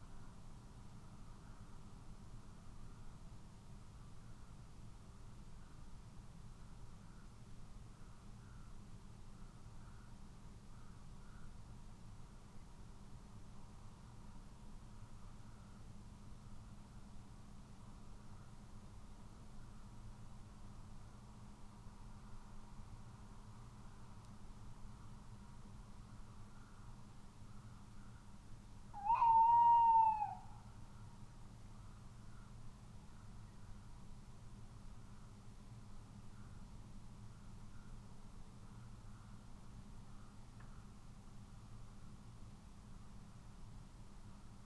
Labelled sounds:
Tawny Owl (Strix aluco)
- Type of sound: call